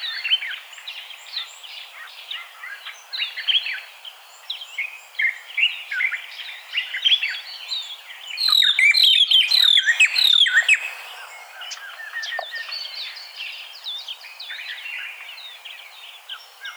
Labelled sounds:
White-browed Robin-Chat (Cossypha heuglini)
- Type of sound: song